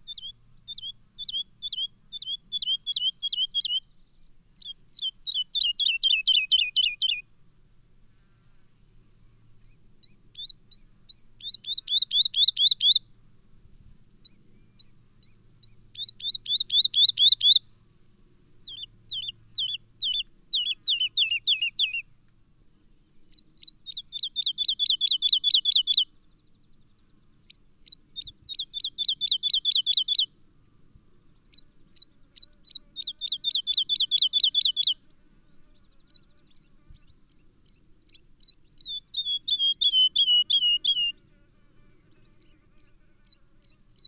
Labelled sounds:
Woodlark (Lullula arborea)
- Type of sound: song